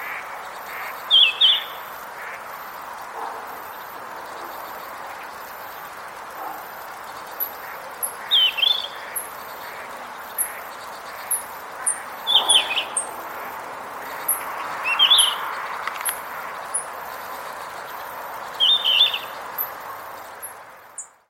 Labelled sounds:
Yellow-rumped Flycatcher (Ficedula zanthopygia)
- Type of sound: song